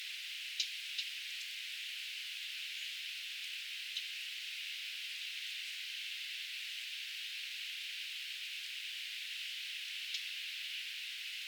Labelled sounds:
Lesser Whitethroat (Curruca curruca)
- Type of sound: call
- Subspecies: blythi
- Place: Baikal Ringing Station, Tankhoy, Irkutsk, Russian Federation
- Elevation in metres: 440
- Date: 2018-05-19 12:17